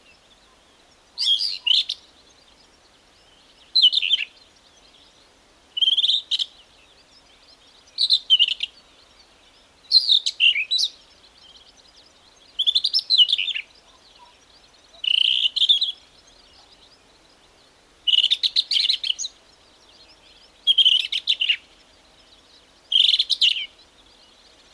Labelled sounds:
Rufous-tailed Scrub Robin (Cercotrichas galactotes)
- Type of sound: song